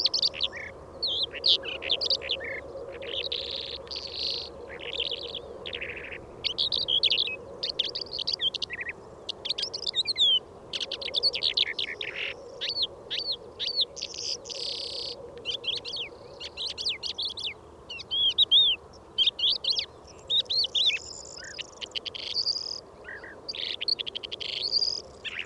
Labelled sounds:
Calandra Lark (Melanocorypha calandra)